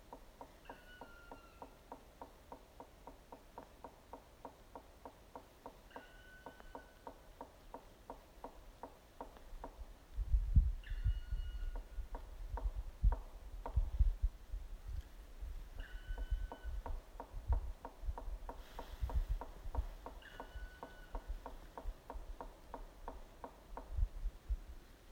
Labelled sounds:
Black Woodpecker (Dryocopus martius)
- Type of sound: call, drumming
- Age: adult
- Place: Styggkärrets Naturreservat, Sweden
- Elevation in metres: 70
- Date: 2021-03-20 15:30
- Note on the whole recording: One bird drumming from inside the tree (pine), one calling in close vicinity of the first one. Probably a pair